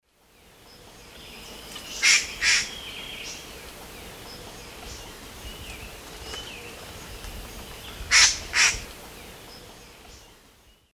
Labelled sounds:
Fasciated Wren (Campylorhynchus fasciatus)
- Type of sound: call
- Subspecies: pallescens
- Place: Loja: Macará-Zapotillo road, Ecuador
- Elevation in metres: 400